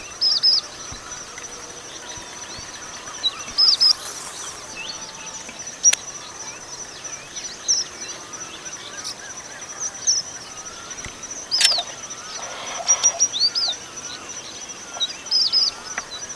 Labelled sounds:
Red Avadavat (Amandava amandava)
- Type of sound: call, subsong
- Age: adult
- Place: Lam Toiting (near Bangkok), Nong Chok, Bangkok, Thailand
- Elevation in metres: 0
- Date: 2024-01-08 08:00